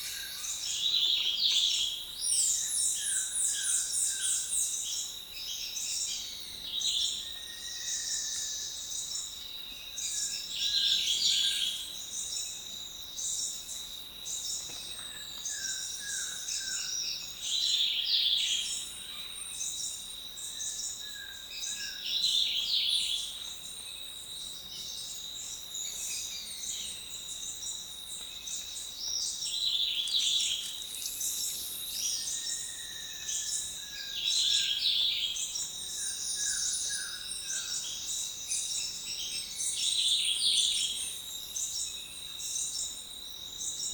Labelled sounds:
Collared Trogon (Trogon collaris)